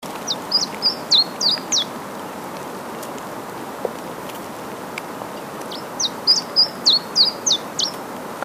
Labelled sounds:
Mountain Chiffchaff (Phylloscopus sindianus)
- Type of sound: song
- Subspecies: lorenzii
- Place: Stepantsminda (Kazbegi), Caucasius Mountains, Georgia
- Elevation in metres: 2200
- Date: 2013-05-06 07:00